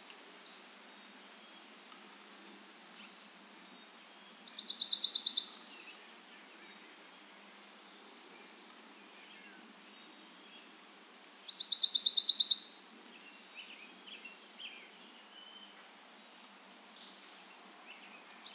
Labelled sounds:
Cerulean Warbler (Setophaga cerulea)